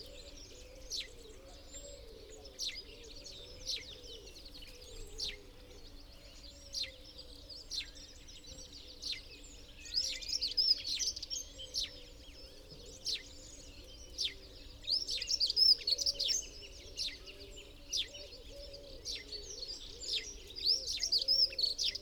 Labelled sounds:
Eurasian Tree Sparrow (Passer montanus)
- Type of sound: call